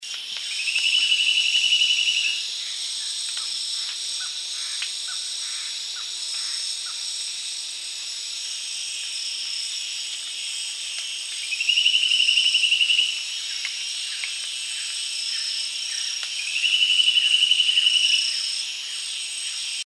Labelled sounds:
Trilling Gnatwren (Ramphocaenus melanurus)
- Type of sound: song
- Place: Cristalino Jungle Lodge, MT, Brazil
- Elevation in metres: 260
- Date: 2000-09-16 11:27
- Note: low canopy (10-15m) terra firme forest